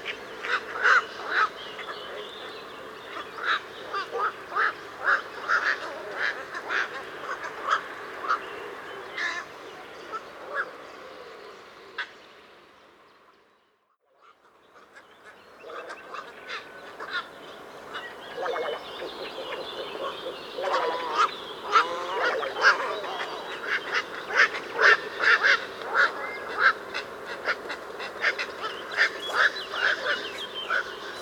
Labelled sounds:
Western Cattle Egret (Bubulcus ibis)